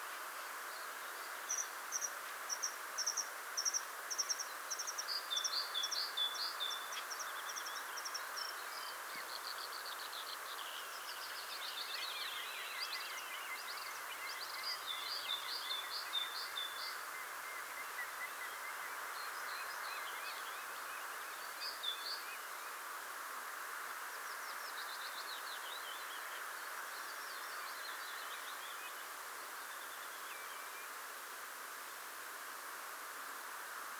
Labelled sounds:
Bluethroat (Luscinia svecica)
- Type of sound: song